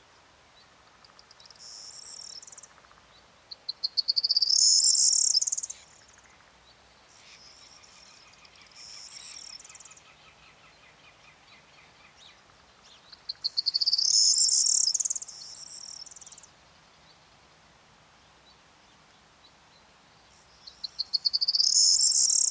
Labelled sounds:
Corn Bunting (Emberiza calandra)
- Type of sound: song